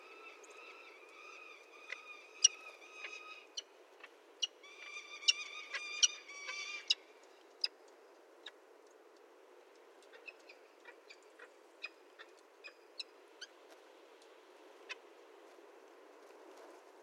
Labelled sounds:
Prairie Falcon (Falco mexicanus)
- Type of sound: chips
- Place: Red Rocks Park, Morrison, Colorado, United States
- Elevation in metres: 1750
- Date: 2010-04-01
- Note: From one bird of a pair, possibly the male, sitting on a prospective nest ledge and giving chip notes in response to the other member of the pair, which was giving screams on the wing